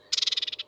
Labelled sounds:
Melodious Warbler (Hippolais polyglotta)
- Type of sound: call, rattle
- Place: Chavenay, Yvelines, Île-de-France, France
- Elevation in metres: 130
- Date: 2020-05-08 09:00